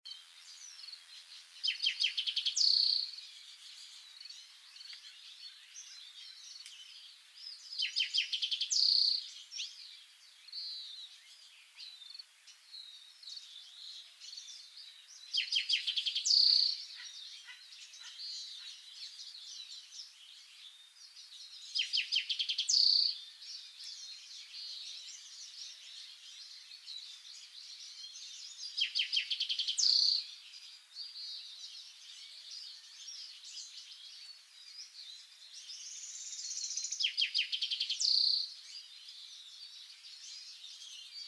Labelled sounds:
Spotted Towhee (Pipilo maculatus)
- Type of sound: song
- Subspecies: montanus
- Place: Portal, Arizona, United States
- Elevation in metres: 1400
- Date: 2011-06-24 07:05
- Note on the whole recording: cont; div cut, 1st div